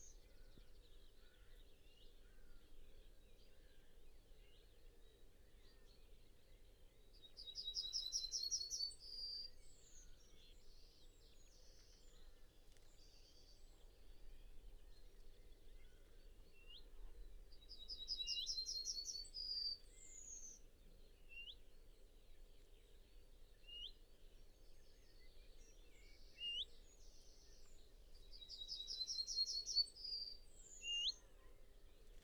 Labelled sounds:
Willow Warbler (Phylloscopus trochilus)